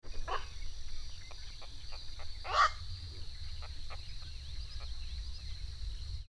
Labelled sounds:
Black-crowned Night Heron (Nycticorax nycticorax)
- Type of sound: call
- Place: Ochopee, Collier County, Florida, United States
- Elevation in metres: 0
- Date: 2022-02-26 06:44